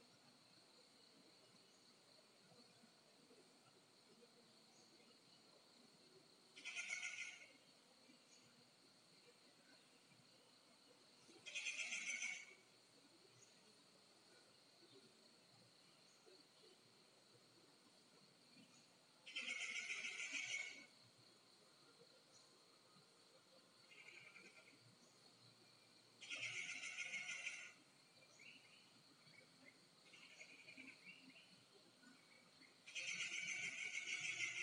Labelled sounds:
Rufous Treepie (Dendrocitta vagabunda)
- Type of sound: song